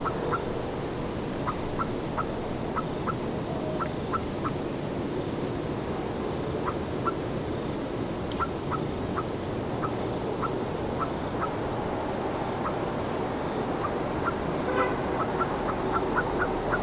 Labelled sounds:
Common Poorwill (Phalaenoptilus nuttallii)
- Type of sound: flight call
- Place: East Loma Alta Drive, Altadena, Los Angeles County, California, United States
- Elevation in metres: 460
- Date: 2019-03-13 21:20